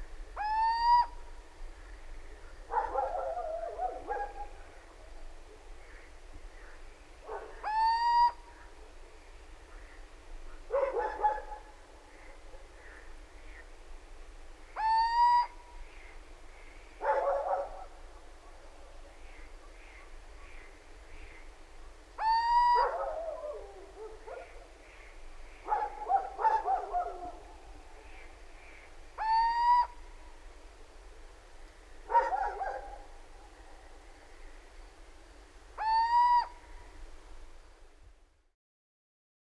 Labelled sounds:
Little Owl (Athene noctua)
- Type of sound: song